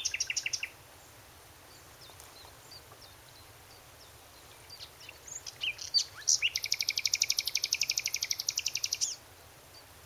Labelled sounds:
Common Nightingale (Luscinia megarhynchos)
- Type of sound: song